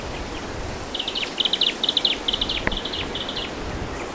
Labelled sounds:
Mountain Masked Apalis (Apalis personata)
- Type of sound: call
- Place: Bufumbira (near Kisoro), Kisoro, Western Region, Uganda
- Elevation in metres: 2700
- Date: 2018-07-13 00:00